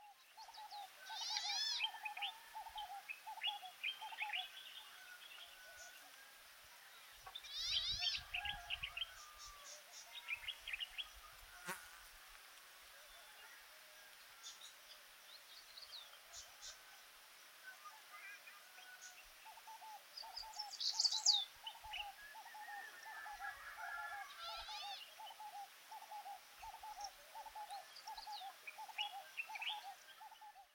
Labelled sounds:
Gosling's Bunting (Emberiza goslingi)
- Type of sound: call, song
- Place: Campement Kangaba, Koulikoro, Mali
- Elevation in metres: 400
- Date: 2016-01-10 07:30
- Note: Calling several times while perched, then singing twice (0.20 and 0:27)